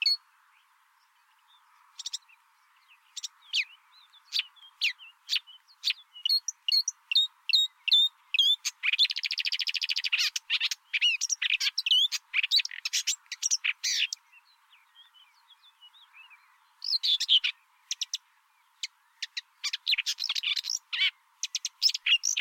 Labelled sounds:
Marsh Warbler (Acrocephalus palustris)
- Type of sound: song